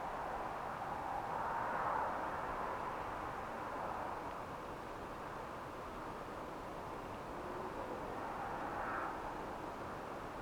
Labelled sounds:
Tawny Owl (Strix aluco)
- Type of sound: song